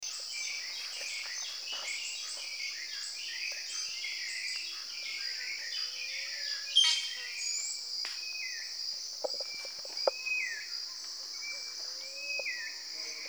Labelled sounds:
Spangled Drongo (Dicrurus bracteatus)
- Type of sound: song
- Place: Biak, Indonesia
- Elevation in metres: 70
- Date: 2019-08-21 16:17
- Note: Biak Monarch in the background